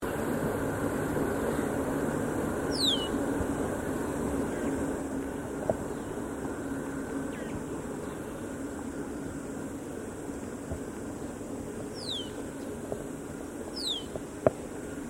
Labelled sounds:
Singing Starling (Aplonis cantoroides)
- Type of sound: song
- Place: Kuala Kencana, Freeport, Papua, Indonesia
- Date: 2002-04-13 08:30